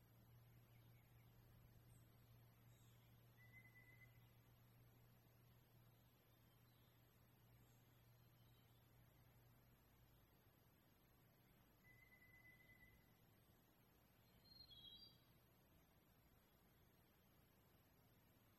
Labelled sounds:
White-tailed Robin (Myiomela leucura)
- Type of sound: song